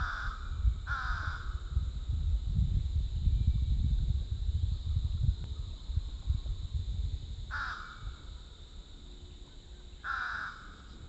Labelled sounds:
Slender-billed Crow (Corvus enca)
- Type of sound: call
- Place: Lower Kinabatangan River, Sabah, Borneo, Malaysia
- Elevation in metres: 10
- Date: 2022-09-14 10:00